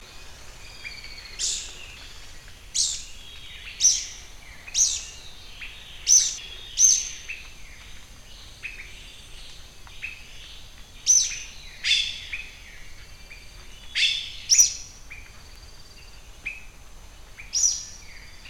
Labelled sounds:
Scaly-throated Foliage-gleaner (Anabacerthia variegaticeps)
- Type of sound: call
- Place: Valle Nacional road, Oaxaca, Mexico
- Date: 2003-04-16 08:45
- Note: ID certainty 100%. (Archiv. tape 168 side A track 26 seq. A)